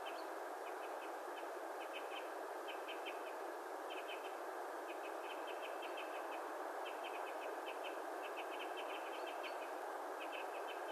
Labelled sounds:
Red Crossbill (Loxia curvirostra)
- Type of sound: call